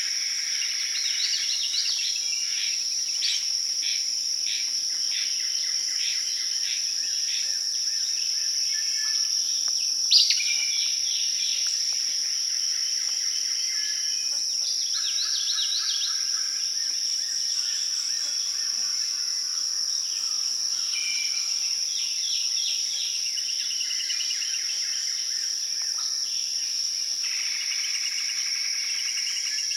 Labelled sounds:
Acadian Flycatcher (Empidonax virescens)